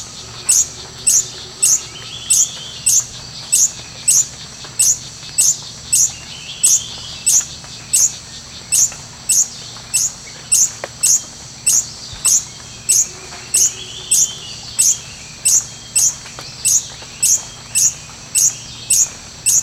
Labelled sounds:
Long-billed Hermit (Phaethornis longirostris)